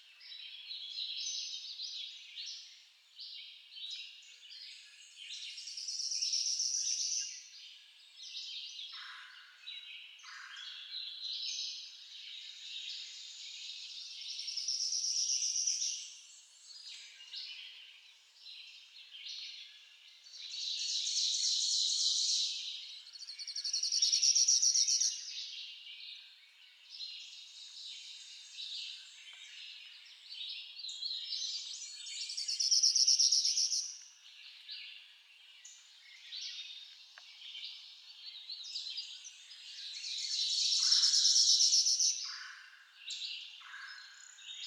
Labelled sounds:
Worm-eating Warbler (Helmitheros vermivorum)
- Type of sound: song
- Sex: male
- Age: adult
- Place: Rock Bridge Trail, Daniel Boone N.F., Kentucky, United States
- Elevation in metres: 320
- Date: 2023-05-13 07:41
- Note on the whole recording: two meters up in a little ravine with many saplings and thicker growth near the top of the ridge; interval altered at 2:40; one loud song after 1:50